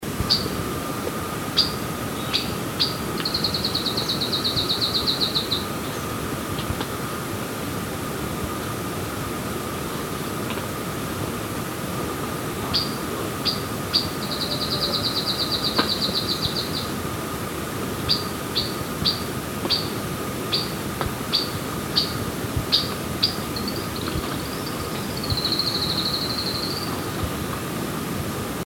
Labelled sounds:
Streaked Tuftedcheek (Pseudocolaptes boissonneautii)
- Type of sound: song
- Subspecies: oberholseri
- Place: Zamora-Chinchipe: Chinapinza at 1700 m, Ecuador
- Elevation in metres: 1700
- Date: 1990-09-16